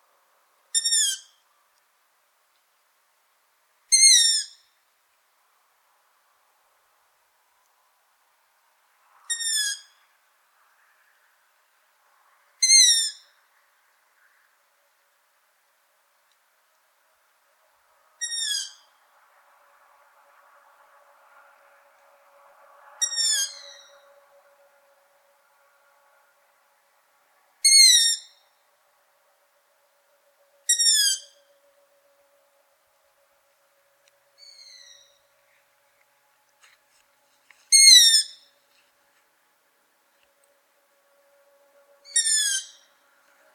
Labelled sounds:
Long-eared Owl (Asio otus)
- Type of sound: call (juv)